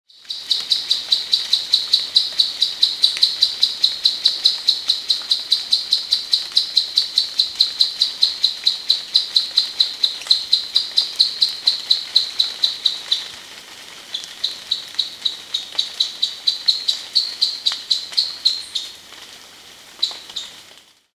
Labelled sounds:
Plain-winged Woodcreeper (Dendrocincla turdina)
- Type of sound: song
- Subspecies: turdina
- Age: adult
- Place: RPPN Serra Bonita, Camacan, Bahia., Brazil
- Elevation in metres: 850
- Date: 2017-06-13 06:00